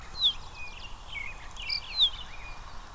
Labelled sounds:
Sierra Madre Sparrow (Xenospiza baileyi)
- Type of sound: song?
- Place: La Cima, Distrito F, Mexico
- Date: 2003-04-18 07:30
- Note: ID certainty 100%. (Archiv. tape 169 side A track 22 seq. A)